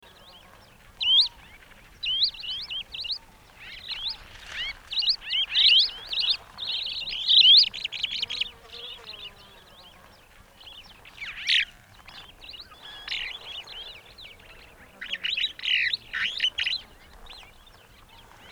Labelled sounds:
Short-tailed Lark (Spizocorys fremantlii)
- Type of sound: call
- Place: Soda Plain, Ethiopia
- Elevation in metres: 1500
- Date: 2015-01-05 15:30
- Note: various calls from a flock of thirty or so birds taking off in stages from short, grazed grassland with quite a few trees mixed in